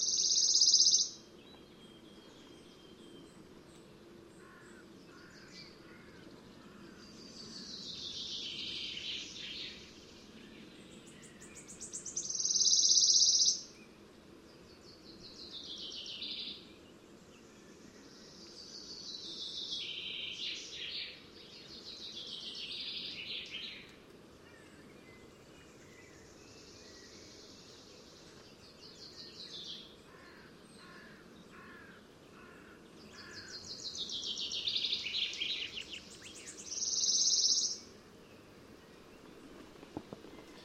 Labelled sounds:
Wood Warbler (Phylloscopus sibilatrix)
- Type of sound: song